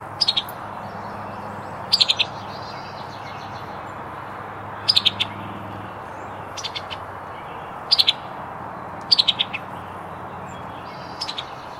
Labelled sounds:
Summer Tanager (Piranga rubra)
- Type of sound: call
- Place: Sharp's Ridge Memorial Park, Knoxville, Tennessee, United States
- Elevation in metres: 400
- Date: 2014-05-03 09:00